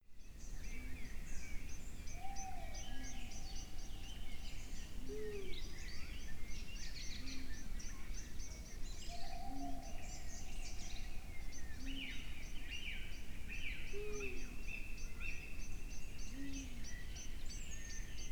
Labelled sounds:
Long-eared Owl (Asio otus)
- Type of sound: song
- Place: Salvezines, Aude, Occitanie, France
- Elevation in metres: 1100
- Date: 2021-02-20 18:55
- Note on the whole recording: 2 birds, a third one in a distance. d100 + em272 clippy stereo